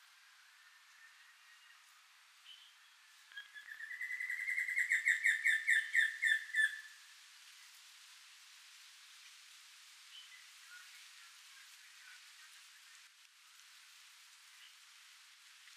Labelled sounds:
Buff-throated Woodcreeper (Xiphorhynchus guttatus)